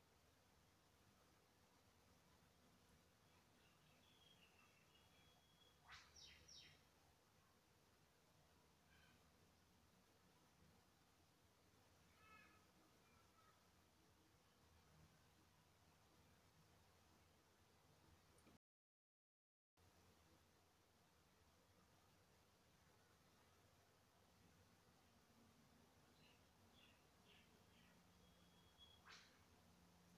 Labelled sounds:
Eastern Whipbird (Psophodes olivaceus)
- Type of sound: song